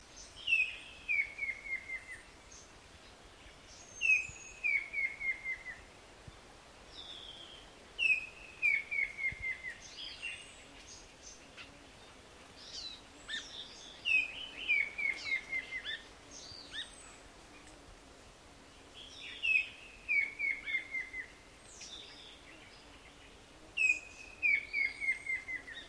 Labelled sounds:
Blue-breasted Kingfisher (Halcyon malimbica)
- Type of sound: song
- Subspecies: forbesi
- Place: Parc National de la Comoé, near Kafolo., Ivory Coast
- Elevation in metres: 220
- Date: 2016-05-03 08:00